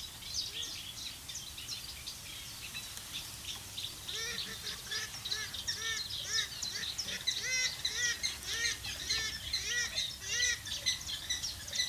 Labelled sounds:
African Reed Warbler (Acrocephalus baeticatus)
- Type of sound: song